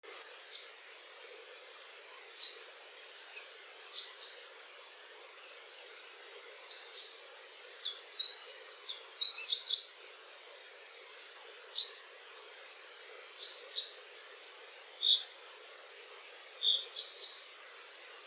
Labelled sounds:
Common Chaffinch (Fringilla coelebs)
- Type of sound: call, song
- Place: augsburg-siebentischwald-ehem. behringer hof, Germany
- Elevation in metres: 500
- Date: 2017-04-06 15:30
- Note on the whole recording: "..& pink & rain call" -- in mixed forest - sound was trapped ..habi:INslehe-rand